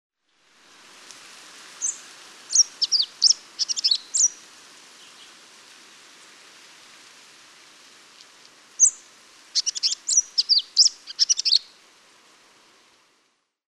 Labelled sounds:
Eastern Miombo Sunbird (Cinnyris manoensis)
- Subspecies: pintoi